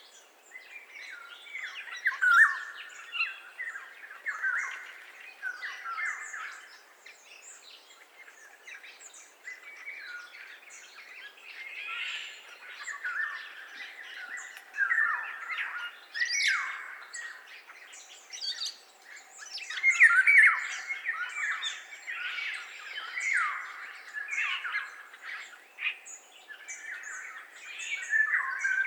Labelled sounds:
Eurasian Golden Oriole (Oriolus oriolus)